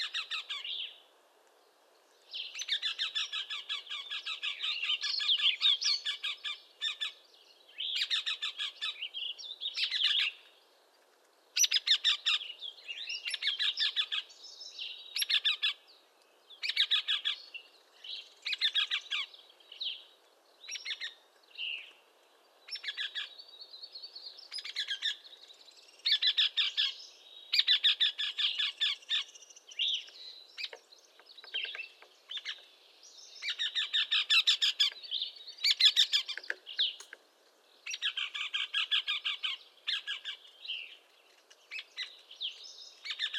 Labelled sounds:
Hairy Woodpecker (Leuconotopicus villosus)
- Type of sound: alarm call